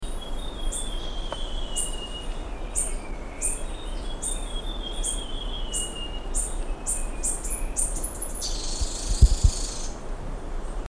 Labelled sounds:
Dusky Bush Tanager (Chlorospingus semifuscus)
- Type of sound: song
- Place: Bellavista, Tandayapa, Ecuador
- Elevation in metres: 2200
- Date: 2005-03-08 11:00